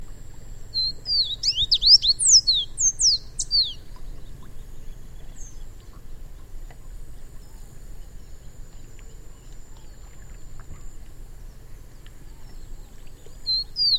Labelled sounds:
Ruddy-breasted Seedeater (Sporophila minuta)
- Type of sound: song
- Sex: male
- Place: Pijijiapan, Chiapas, Mexico
- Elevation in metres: 0
- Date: 2017-09-05 11:30
- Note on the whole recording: wildtronics mono amplified DR 05 bird of second year, brown plumage with blackish bill